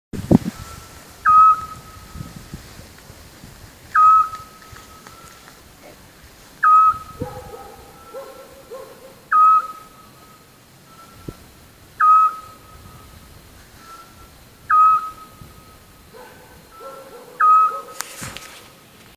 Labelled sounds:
Eurasian Scops Owl (Otus scops)
- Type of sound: song
- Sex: female, male
- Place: Krumovgrad, Krumovgrad, Kardjali, Bulgaria
- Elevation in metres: 220
- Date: 2015-05-10 21:00